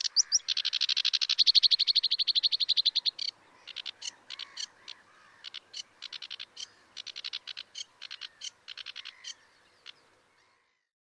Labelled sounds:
Sedge Warbler (Acrocephalus schoenobaenus)
- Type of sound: song